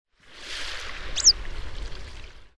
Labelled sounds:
Western Yellow Wagtail (Motacilla flava)
- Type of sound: call, flight call
- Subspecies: thunbergi
- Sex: male
- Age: juvenile
- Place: N Borstahusen, Landskrona, Sweden
- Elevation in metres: 0
- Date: 2023-11-05 10:00
- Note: Bird calling in flight